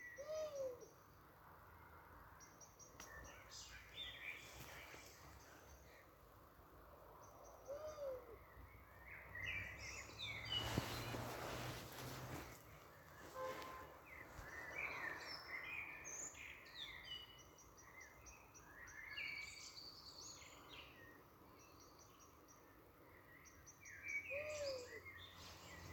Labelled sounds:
Long-eared Owl (Asio otus)
- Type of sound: call